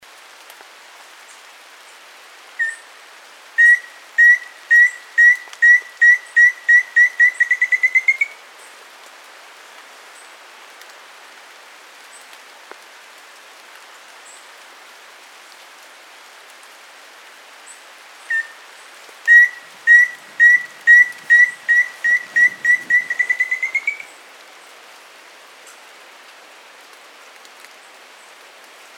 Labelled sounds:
Chestnut-naped Antpitta (Grallaria nuchalis)
- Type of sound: song
- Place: Huancabamba, Piura, Peru
- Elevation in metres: 2800
- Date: 2014-06-15 08:30
- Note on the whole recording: Probably delayed response to playback (after >10 min) from an unseen bird in dense patch of Chusquea bamboo upslope from road. Light rain